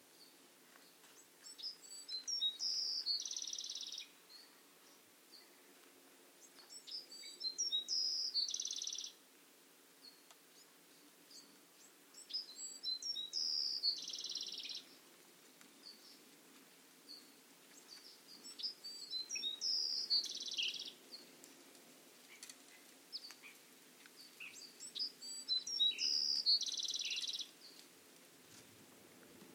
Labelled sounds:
Bewick's Wren (Thryomanes bewickii)
- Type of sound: song
- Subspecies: eremophilus
- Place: Bill Williams River NWR, Arizona, United States
- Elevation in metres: 150
- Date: 2014-02-13 09:10
- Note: Natural intervals